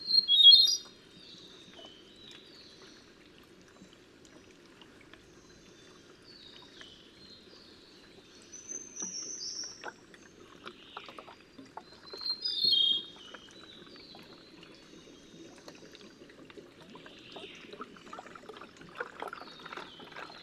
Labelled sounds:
White-tailed Robin (Myiomela leucura)
- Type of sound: song
- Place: Blue Gate Trail, nr Renai Township, Nantou County, Taiwan
- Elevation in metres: 2200
- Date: 2018-06-30 05:58
- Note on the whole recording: Tascam DR100 MKIII + Telinga Stereo Pro 8 MKII + 22" Paralobe About 10m away